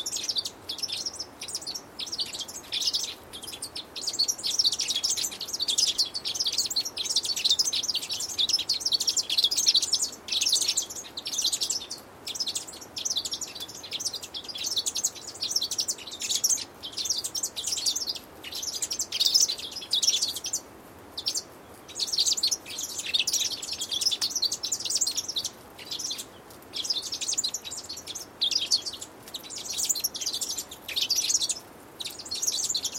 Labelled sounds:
Giant Conebill (Conirostrum binghami)